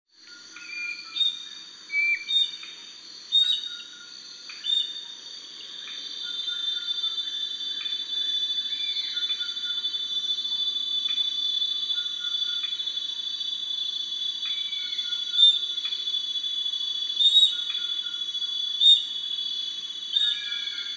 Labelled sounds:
Wallace's Hawk-Eagle (Nisaetus nanus)